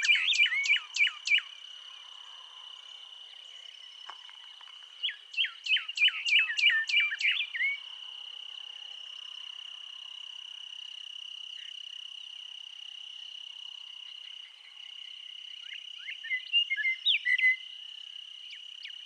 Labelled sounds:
Pyrrhuloxia (Cardinalis sinuatus)
- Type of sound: song